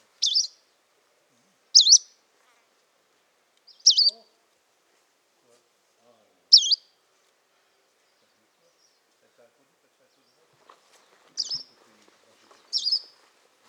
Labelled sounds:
Hume's Leaf Warbler (Phylloscopus humei)
- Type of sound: call
- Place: Tosontsengel, Zavkhan, Mongolia
- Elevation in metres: 1700
- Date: 2022-09-08 12:00